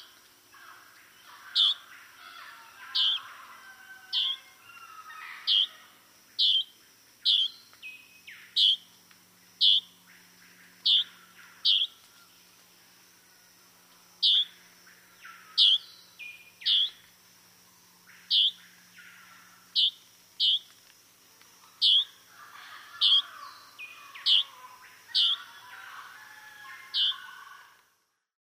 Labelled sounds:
Rose-breasted Chat (Granatellus pelzelni)
- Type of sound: call